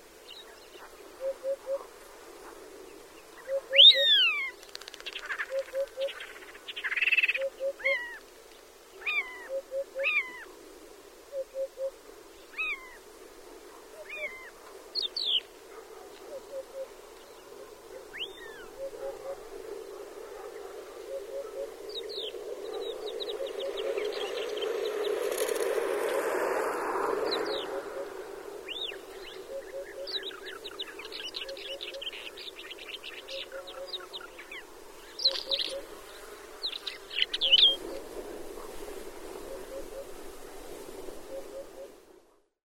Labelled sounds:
Isabelline Wheatear (Oenanthe isabellina)
- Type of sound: song